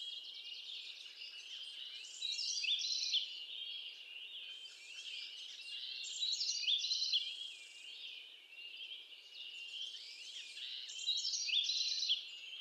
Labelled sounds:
House Wren (Troglodytes aedon)
- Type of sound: song